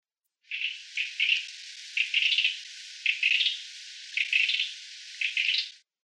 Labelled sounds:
Munchique Wood Wren (Henicorhina negreti)
- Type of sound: alarm call, alarm call (male alone)
- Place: Colombia El Planchon (PNN Munchique), Charguayaco, Vereda La Romelia, Mpio El Tambo, Cauca, Colombia
- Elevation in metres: 2450
- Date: 2000-09-28